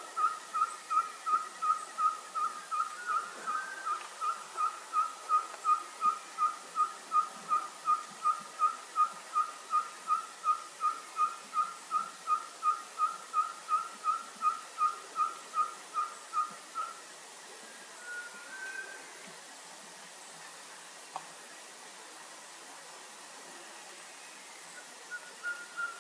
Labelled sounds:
Andean Pygmy Owl (Glaucidium jardinii)
- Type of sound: song